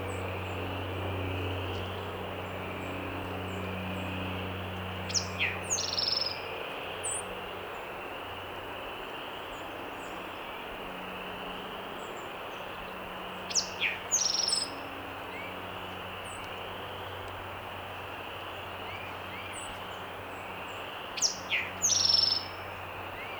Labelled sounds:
Eastern Towhee (Pipilo erythrophthalmus)
- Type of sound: song
- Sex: male
- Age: adult
- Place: GWNF, Bealer's Ferry Pond, Page County, Virginia, United States
- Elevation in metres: 200
- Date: 2024-03-28 12:03